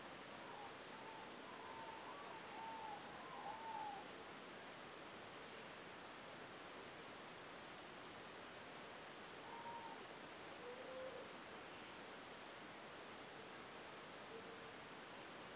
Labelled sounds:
Common Crane (Grus grus)
- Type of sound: call
- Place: Tierra de Trujillo (near La Aldea del Obispo), Cáceres, Extremadura, Spain
- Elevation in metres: 400
- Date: 2019-01-10 2:25